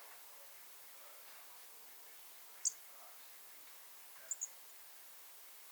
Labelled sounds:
Song Thrush (Turdus philomelos)
- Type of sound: flight call
- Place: Arnhem, Arnhem, Gelderland, Netherlands
- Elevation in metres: 10
- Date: 2019-10-05 05:49